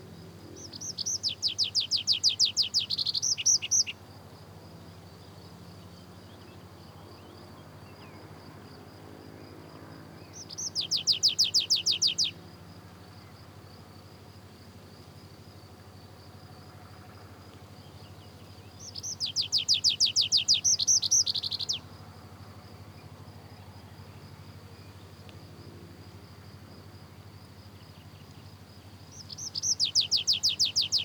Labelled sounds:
Tree Pipit (Anthus trivialis)
- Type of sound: song